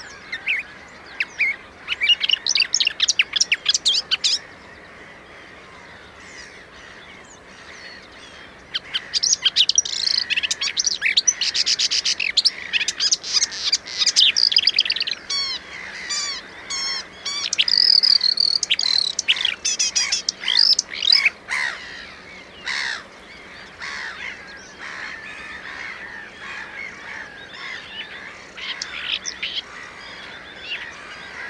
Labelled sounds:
Marsh Warbler (Acrocephalus palustris)
- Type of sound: song